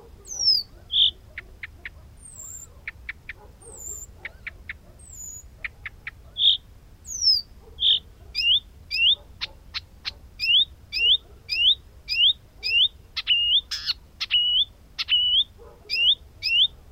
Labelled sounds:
Blyth's Reed Warbler (Acrocephalus dumetorum)
- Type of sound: song